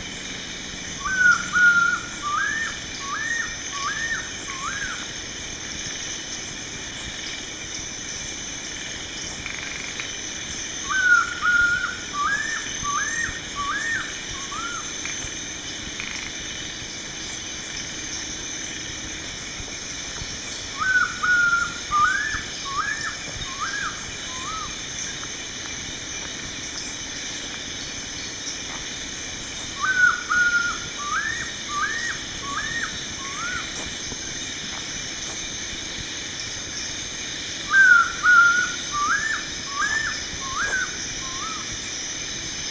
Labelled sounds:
Oriental Bay Owl (Phodilus badius)
- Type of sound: song